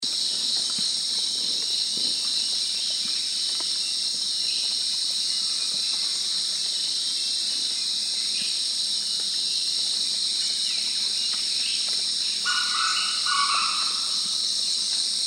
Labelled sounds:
Grey Junglefowl (Gallus sonneratii)
- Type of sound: call
- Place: Kulgi, Uttara Kannada, Karnataka, India
- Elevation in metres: 500
- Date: 2017-10-26 07:30
- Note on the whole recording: Early morning vocalization